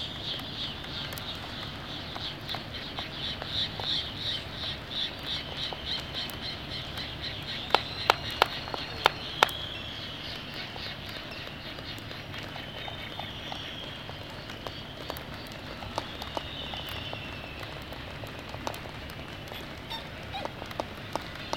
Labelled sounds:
Laysan Albatross (Phoebastria immutabilis)